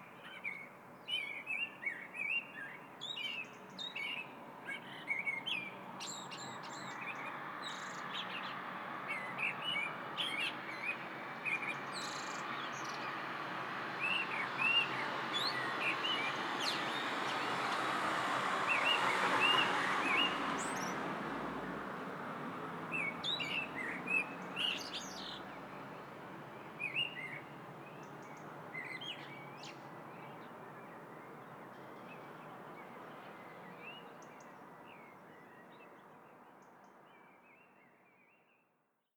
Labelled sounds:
Common Blackbird (Turdus merula)
- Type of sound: song